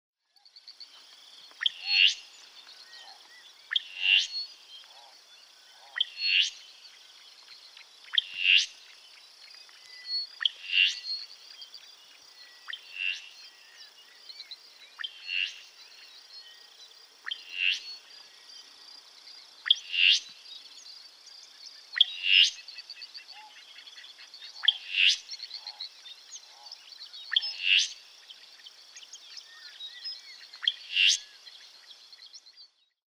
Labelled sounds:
Croaking Cisticola (Cisticola natalensis)
- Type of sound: call
- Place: Entrance road Nyika NP, Malawi
- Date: 2017-12-12 06:00